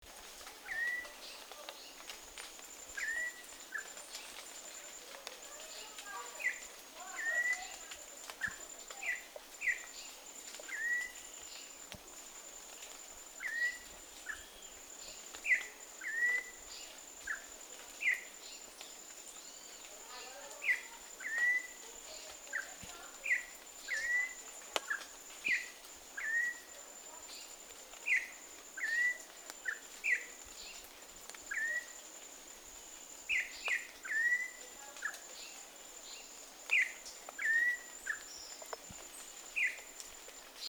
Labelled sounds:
Campo Troupial (Icterus jamacaii)
- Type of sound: song
- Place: RPPN Estação Veracel, Porto Seguro, Bahia, Brazil
- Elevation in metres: 90
- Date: 2013-10-17 11:30
- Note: FCF01057 - Fonoteca Casa da Floresta